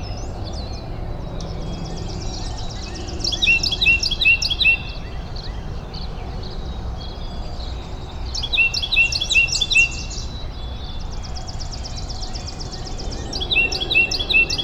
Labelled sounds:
Carolina Wren (Thryothorus ludovicianus)
- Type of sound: song